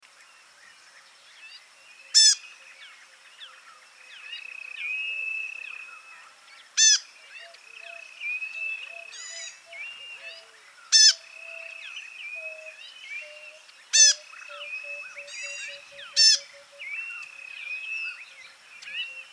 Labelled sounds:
Grey-backed Camaroptera (Camaroptera brevicaudata)
- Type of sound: call
- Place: Lake Manyara NP various locations, Babati, Arusha Region, Tanzania
- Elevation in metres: 1000
- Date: 2017-10-31 12:14